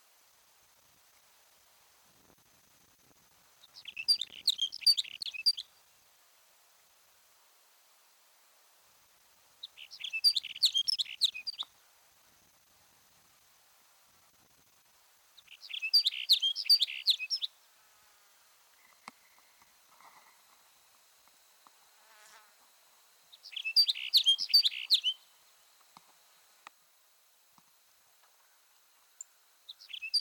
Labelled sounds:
Bell's Sparrow (Artemisiospiza belli)
- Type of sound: song